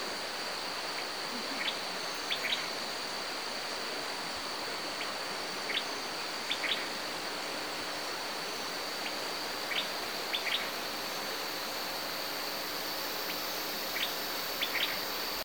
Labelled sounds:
Olivaceous Elaenia (Elaenia mesoleuca)
- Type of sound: dawn song